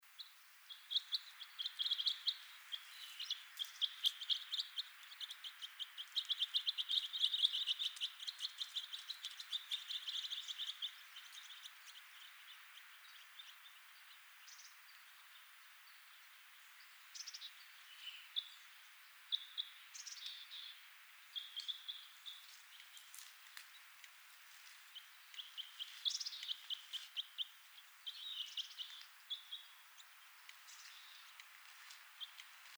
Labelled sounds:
Red Crossbill (Loxia curvirostra)
- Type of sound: flight call
- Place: Barfoot Junction, Chiricahua Mtns, Arizona, United States
- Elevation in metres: 2500
- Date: 2014-10-07 07:46
- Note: flock in flight; below Barfoot Junction